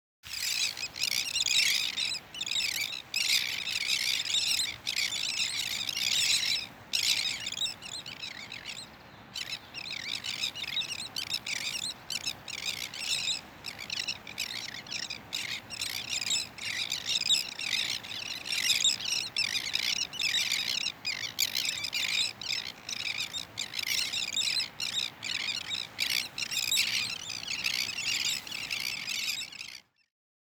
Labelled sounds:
Elegant Tern (Thalasseus elegans)
- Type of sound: call
- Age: adult
- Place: Saavedra (near Puerto Saavedra), Cautín, Araucanía, Chile
- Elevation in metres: 10
- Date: 2023-01-29 18:30